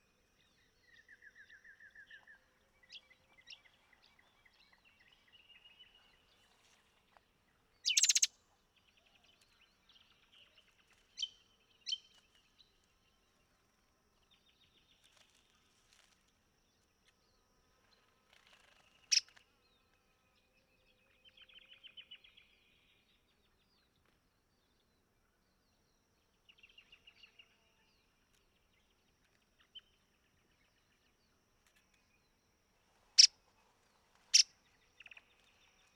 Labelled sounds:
New Caledonian Thicketbird (Cincloramphus mariae)
- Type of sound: call